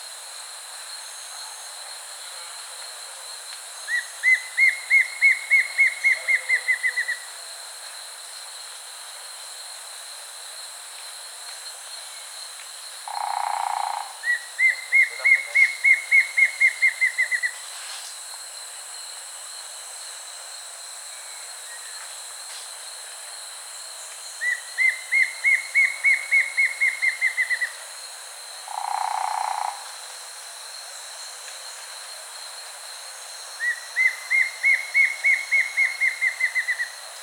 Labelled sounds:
Streak-crowned Antvireo (Dysithamnus striaticeps)
- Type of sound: song